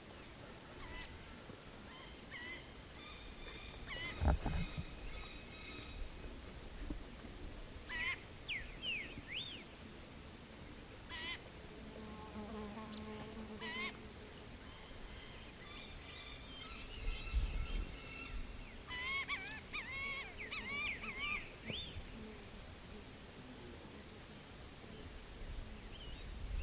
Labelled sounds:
White-tailed Hawk (Geranoaetus albicaudatus)
- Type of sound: call